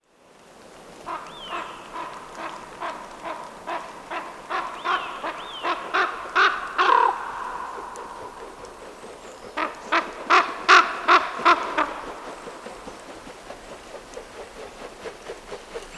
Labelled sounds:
Northern Raven (Corvus corax)
- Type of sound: call, flight call
- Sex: female, male
- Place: Kannuküla, Viljandi Parish, Viljandi maakond, Estonia
- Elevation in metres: 90
- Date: 2020-02-02 08:30
- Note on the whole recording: A pair in display flight